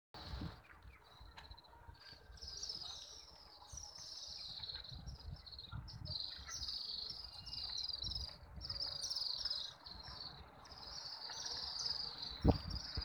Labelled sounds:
Little Swift (Apus affinis)
- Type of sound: call
- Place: mianzini arusha city, Tanzania
- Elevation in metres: 1400
- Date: 2017-07-13 18:56
- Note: a group of birds calling near the nest